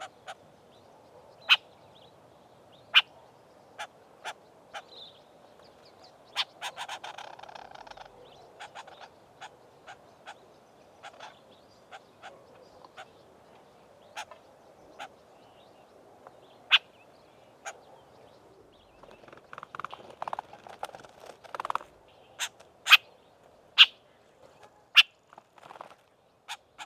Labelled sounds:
Southern Tchagra (Tchagra tchagra)
- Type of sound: call